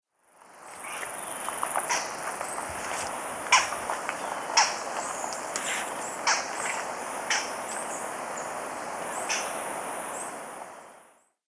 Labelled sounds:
Lineated Foliage-gleaner (Syndactyla subalaris)
- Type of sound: call
- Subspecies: mentalis
- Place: Napo: Volcán Sumaco, Ecuador
- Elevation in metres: 1700